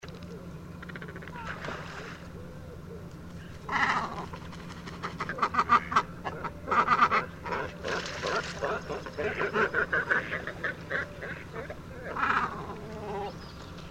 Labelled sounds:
Great Cormorant (Phalacrocorax carbo)
- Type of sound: call
- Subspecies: sinensis
- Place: Estany d'Ivars-Vilasana, El Pla d'Urgell, Catalunya, Spain
- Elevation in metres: 240
- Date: 2019-01-19 16:40
- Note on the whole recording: There are about 60 individuals, juveniles and adults, in a dead tree that is used as a roost. They share the roost with other species as Larus michahellis (0:23), Chroicocephalus ridibundus and Coloeus monedula. Cormorants are quiet, preening and they utter these calls when a bird arrives at the roost